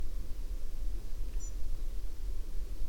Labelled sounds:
Spotted Flycatcher (Muscicapa striata)
- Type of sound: nocturnal flight call
- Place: Rosslare Harbour, Wexford, County Wexford, Ireland
- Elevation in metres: 20
- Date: 2022-05-15 01:30